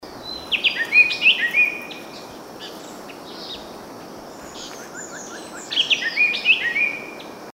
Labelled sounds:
Lesser Racket-tailed Drongo (Dicrurus remifer)
- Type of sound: song
- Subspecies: tectirostris
- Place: Zhemgang, Bhutan
- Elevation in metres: 1900
- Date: 2012-11-11 09:00
- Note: One of several birds seen here moving about primary forest